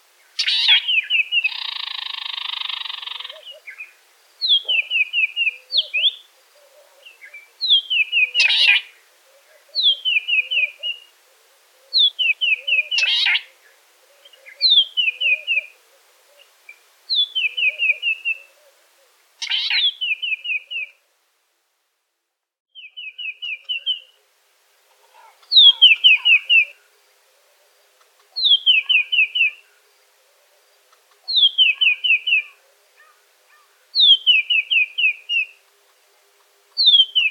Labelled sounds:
White-browed Scrub Robin (Cercotrichas leucophrys)
- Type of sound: song